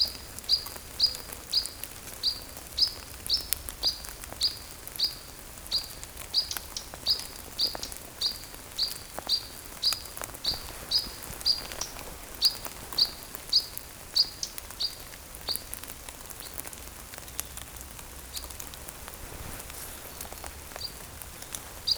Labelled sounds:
European Pied Flycatcher (Ficedula hypoleuca)
- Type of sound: alarm call